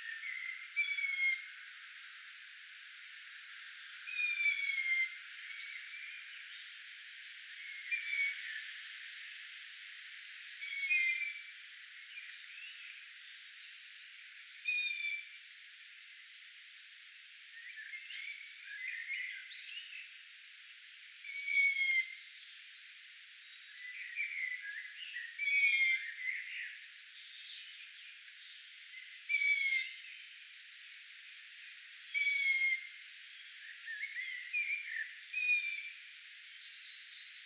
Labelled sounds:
Long-eared Owl (Asio otus)
- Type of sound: begging call